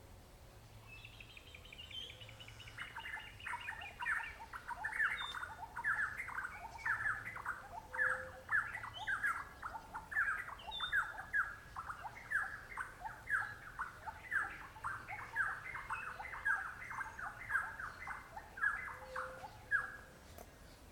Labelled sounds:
Bicolored Wren (Campylorhynchus griseus)
- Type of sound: duet, song
- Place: Cereté, Córdoba, Colombia
- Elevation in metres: 10
- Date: 2016-05-09 09:10